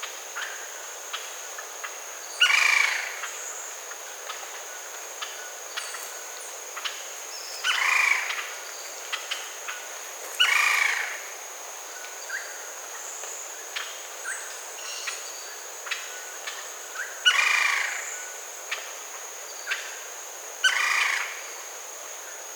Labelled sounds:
Lineated Woodpecker (Dryocopus lineatus)
- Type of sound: song